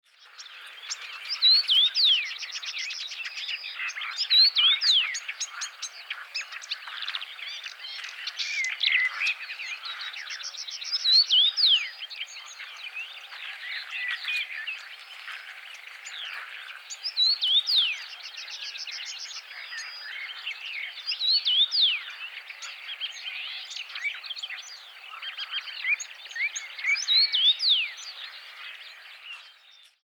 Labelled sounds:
Common Rosefinch (Carpodacus erythrinus)
- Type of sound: song
- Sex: male
- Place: Działdowo (near Księży Dwór), działdowski, warmińsko-mazurskie, Poland
- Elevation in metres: 140
- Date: 2015-05-27 13:00
- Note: Habitat: a swamp among the meadows